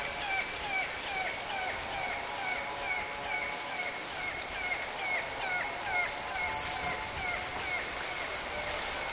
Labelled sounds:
Blue-backed Parrot (Tanygnathus sumatranus)
- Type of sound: call
- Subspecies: sumatranus
- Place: Tangkoko Nature Reserve, Sulawesi, Indonesia
- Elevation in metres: 10
- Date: 2013-09-21 11:00